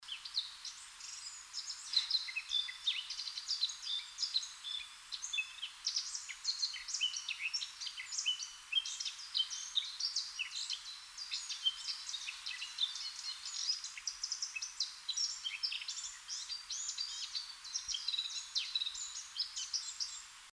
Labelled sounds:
Eurasian Blackcap (Sylvia atricapilla)
- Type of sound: song
- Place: Tatzelwurm trail, Oberbayern, Bayern, Germany
- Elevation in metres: 800
- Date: 2017-05-18 08:00
- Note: This record is the continuation of XC385574 and XC385725. Editing: High-pass filter, cutoff frequency 1kHz, some amplification. Equipment: Olympus WS-822 digital recorder with Audio-technica ATR 6550 shotgun